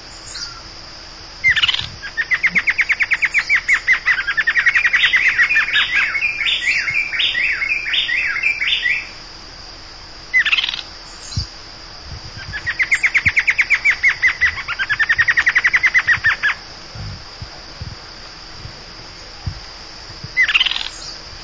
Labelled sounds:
Large-billed Antwren (Herpsilochmus longirostris)
- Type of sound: song